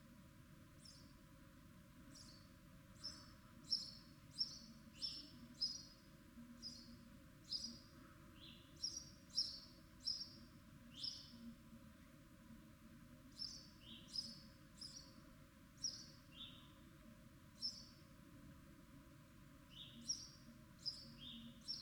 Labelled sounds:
House Sparrow (Passer domesticus)